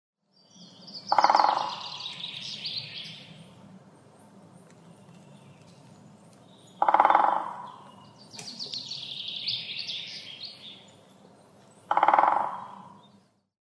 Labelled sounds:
Great Spotted Woodpecker (Dendrocopos major)
- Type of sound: drumming
- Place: Fiby Urskog, Uppland, Sweden
- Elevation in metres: 50
- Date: 2011-04-10 09:50